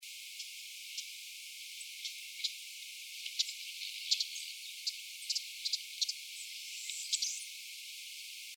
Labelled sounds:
Chiribiquete Emerald (Chlorostilbon olivaresi)
- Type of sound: call
- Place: La Pista / Aeropuerto de Araracuara, Solano, Caquetá, Colombia
- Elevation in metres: 240
- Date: 2022-02-19 10:00